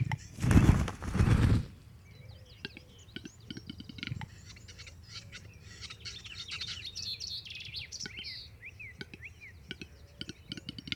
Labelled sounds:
Western Capercaillie (Tetrao urogallus)
- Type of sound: song